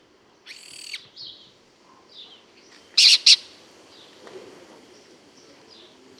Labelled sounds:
Lesser Kestrel (Falco naumanni)
- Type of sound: call
- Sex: male
- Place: Saint-Pons-de-Mauchiens, Hérault, Occitanie, France
- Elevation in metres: 90
- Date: 2017-07-02 09:00